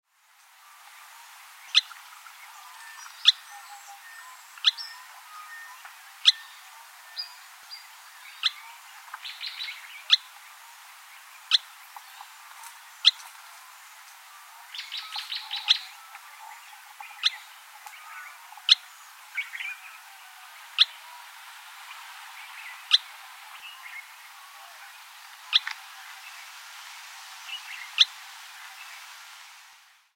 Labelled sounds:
African Goshawk (Accipiter tachiro)
- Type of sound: flight call
- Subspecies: sparsimfasciatus
- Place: Gwassi Hills, Kenya
- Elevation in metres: 2080
- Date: 2015-10-30 07:15
- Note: Displaying ~150-200m over camp in near still conditions